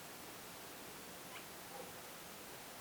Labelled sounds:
Spotted Crake (Porzana porzana)
- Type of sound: nocturnal flight call
- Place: Vescovato, Haute-Corse, Corse, France
- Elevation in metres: 50
- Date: 2020-04-13 23:30